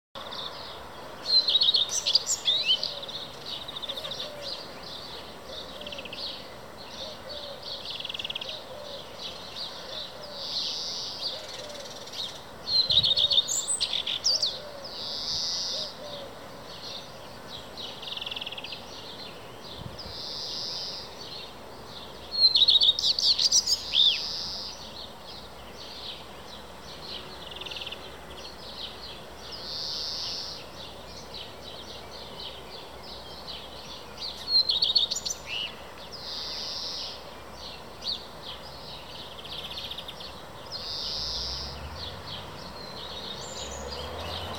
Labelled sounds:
Common Redstart (Phoenicurus phoenicurus)
- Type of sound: song
- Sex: male
- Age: adult
- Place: Chalon-sur-Saône, Saône-et-Loire, Bourgogne-Franche-Comté, France
- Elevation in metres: 190
- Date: 2020-04-16 07:00